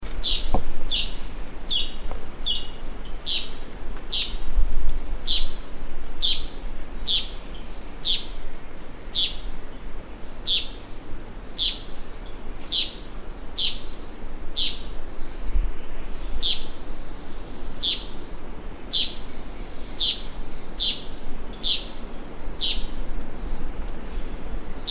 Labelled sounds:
Puerto Rican Tody (Todus mexicanus)
- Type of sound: call, song
- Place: Cambalache State Forest, Puerto Rico
- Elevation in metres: 30
- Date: 2014-03-03 10:25
- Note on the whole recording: Songs(?) and calls - some notes have squeaky quality. The bird did seem somewhat territorial, staying put during vocalization, although sounds themselves had the same character as a call. Signal amplified several dB, and improves during the cut. Habitat is tropical moist forest